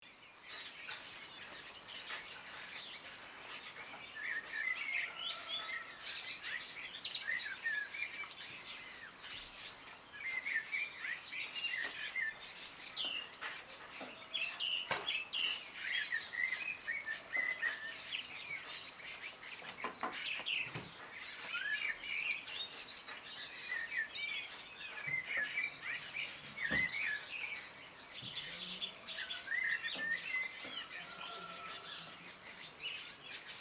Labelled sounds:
Common Blackbird (Turdus merula)
- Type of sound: song
- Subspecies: merula
- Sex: male
- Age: adult
- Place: Toky, Pidvolochys'kyi district, Ternopil's'ka oblast, Ukraine
- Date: 2020-05-29 04:40